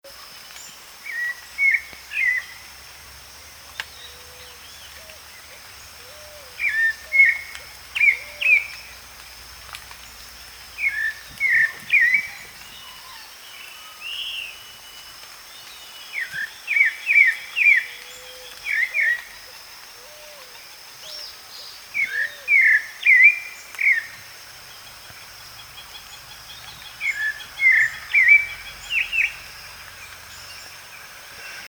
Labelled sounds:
Pale-breasted Thrush (Turdus leucomelas)
- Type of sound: song
- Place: Reserva Ecológica de Guapi Açu (REGUA), RJ, Brazil
- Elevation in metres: 30
- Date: 2017-09-30 15:00
- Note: About 40ft away, atop a tree on forest edge near wetland